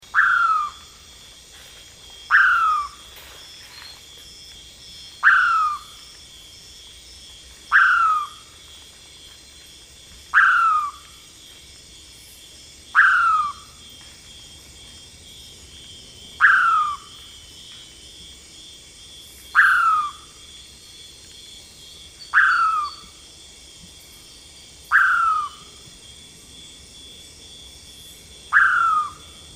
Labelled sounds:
Ocellated Poorwill (Nyctiphrynus ocellatus)
- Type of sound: song
- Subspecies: ocellatus
- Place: Yasuní Research Station, Parque Nacional Yasuní, Orellana, Ecuador
- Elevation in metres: 250
- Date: 2010-08-18 18:50